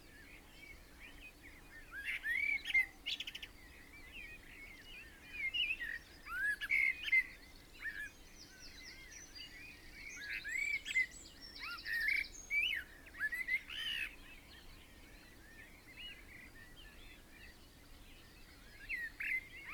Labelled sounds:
Common Blackbird (Turdus merula)